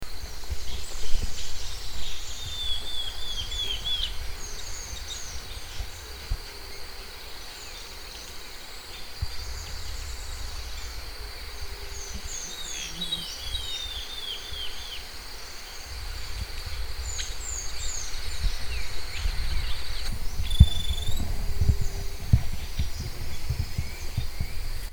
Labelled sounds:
Chestnut-crowned Becard (Pachyramphus castaneus)
- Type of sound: song
- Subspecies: castaneus
- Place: Forestal Belga (Cruce Caballero), San Pedro, Misiones, Argentina
- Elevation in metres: 420
- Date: 2019-10-11 10:00